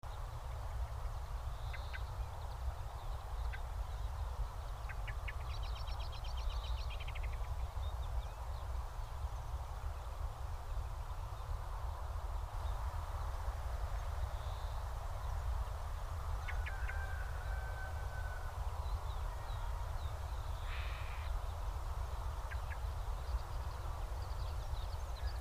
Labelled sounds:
Common Blackbird (Turdus merula)
- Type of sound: call
- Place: espartinas, sevilla, andalucía, Spain
- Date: 2017-02-26